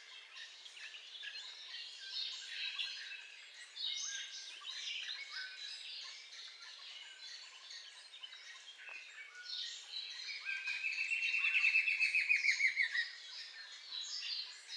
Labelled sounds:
Ivory-billed Woodcreeper (Xiphorhynchus flavigaster)
- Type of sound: song